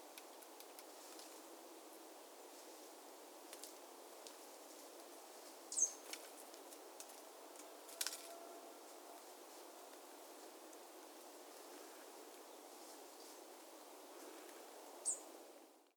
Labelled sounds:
Red Warbler (Cardellina rubra)
- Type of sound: call